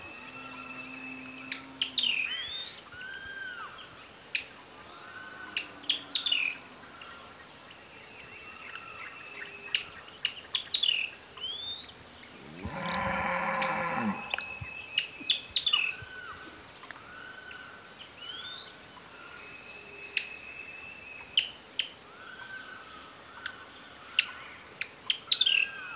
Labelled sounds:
Pearly-vented Tody-Tyrant (Hemitriccus margaritaceiventer)
- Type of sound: call, song
- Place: Blumental, Teniente Primero Manuel Irala Fernández, Presidente Hayes, Paraguay
- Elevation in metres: 110
- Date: 2014-09-17 06:00